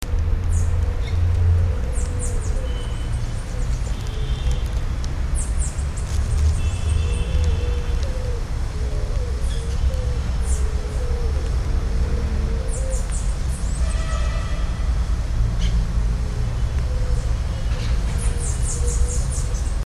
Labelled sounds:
Bananaquit (Coereba flaveola)
- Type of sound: Song
- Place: Lima, grounds of Museo de Historia Natural, Peru
- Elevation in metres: 100